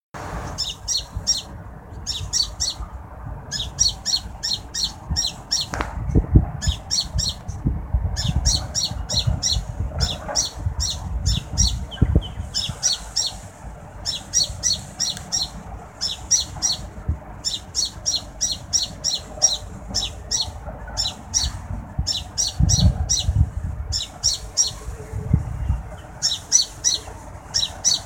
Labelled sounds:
Brown-throated Sunbird (Anthreptes malacensis)
- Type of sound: call
- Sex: female
- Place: Chinese Garden, Singapore
- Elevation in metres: 10
- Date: 2017-08-05 11:04
- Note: Seen vocalising on her own